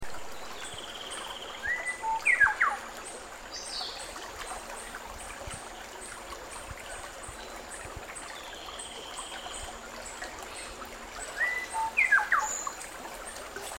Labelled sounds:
Black-bellied Wren (Pheugopedius fasciatoventris)
- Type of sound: song
- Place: Charco Azul, Puerto Armuelles, Chiriquí, Panama
- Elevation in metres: 100
- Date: 2011-03-05 10:30
- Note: Stream noise in bg